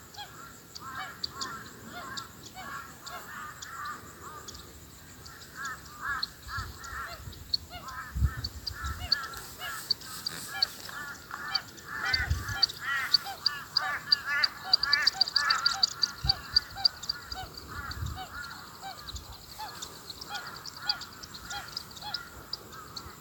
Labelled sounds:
Pied Stilt (Himantopus leucocephalus)
- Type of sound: alarm call, call
- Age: adult
- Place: Batchelor, Coomalie Shire, Northern Territory, Australia
- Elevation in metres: 110
- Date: 2022-06-13 13:56